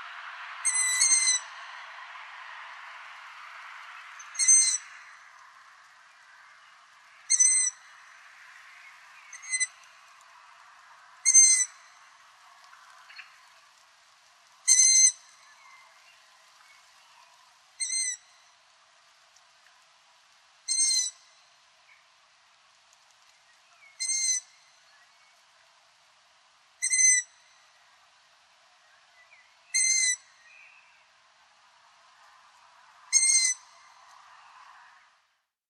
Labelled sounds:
Long-eared Owl (Asio otus)